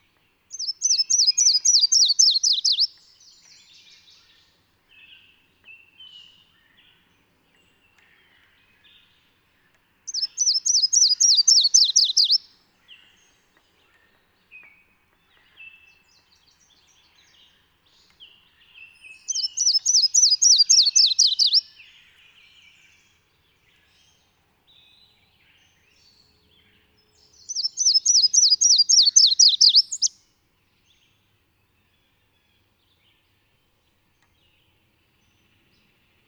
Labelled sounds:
Yellow-throated Warbler (Setophaga dominica)